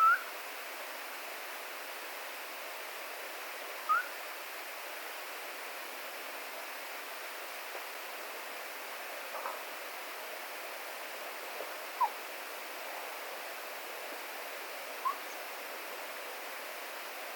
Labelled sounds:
Boreal Owl (Aegolius funereus)
- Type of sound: alarm call, call, song, subsong
- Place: Straumsbukta SNI, Norway
- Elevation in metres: 10
- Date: 2023-01-31 03:00